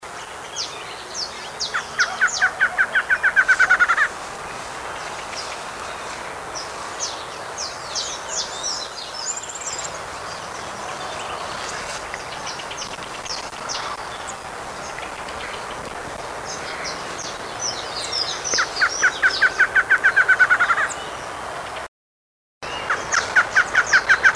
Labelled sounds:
Bar-crested Antshrike (Thamnophilus multistriatus)
- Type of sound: song
- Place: Antioquia: Medellín botanical garden, 6.271, -75.564, Colombia
- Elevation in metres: 1525
- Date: 1994-06-11 09:00
- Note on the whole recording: Ref.: NK LXXIXB 551-553, -561, -579, -580 (nv), 585-595 (pb)